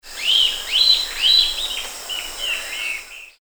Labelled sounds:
Zimmer's Flatbill (Tolmomyias assimilis)
- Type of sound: canto
- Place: Linha C-30, Brazil
- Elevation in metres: 100
- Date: 2018-07-07 09:50